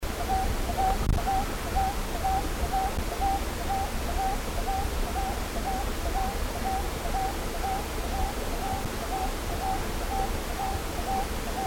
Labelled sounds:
Grey-breasted Seedsnipe (Thinocorus orbignyianus)
- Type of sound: song
- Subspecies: orbignyianus
- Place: La Rioja: near Tres Piedras, Serranías del Famatina, Argentina
- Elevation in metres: 3140
- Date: 2019-11-03 06:00